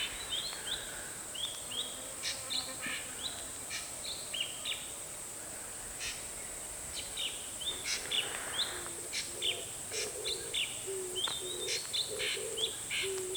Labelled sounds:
Ashy Drongo (Dicrurus leucophaeus)